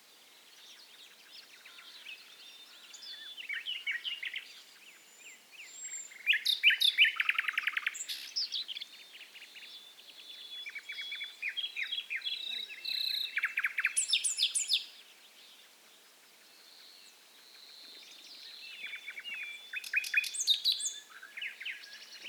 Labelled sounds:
Common Nightingale (Luscinia megarhynchos)
- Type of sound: song